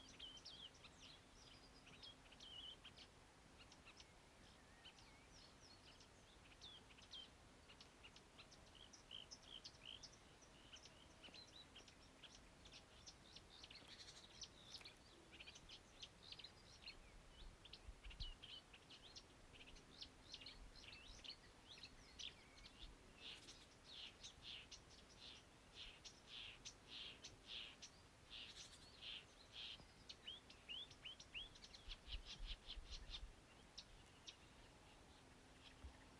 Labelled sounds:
Marsh Warbler (Acrocephalus palustris)
- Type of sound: song